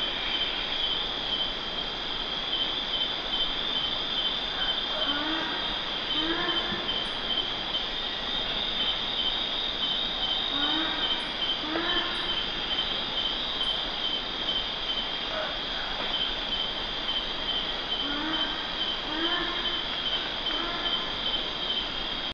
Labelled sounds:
Collared Brushturkey (Talegalla jobiensis)
- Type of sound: song